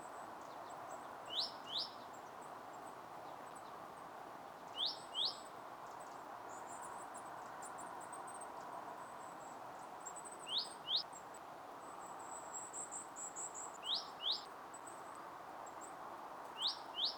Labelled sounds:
Great Tit (Parus major)